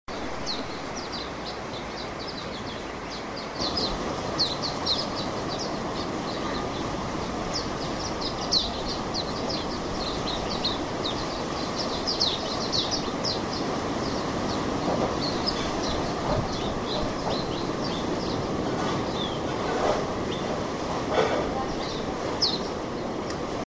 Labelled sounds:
Vanuatu White-eye (Zosterops flavifrons)
- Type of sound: call
- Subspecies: brevicauda
- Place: Loru, Espiritu Santo, Vanuatu
- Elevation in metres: 20
- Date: 2015-09-11 15:00
- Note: Flock foraging by Turtle Bay resort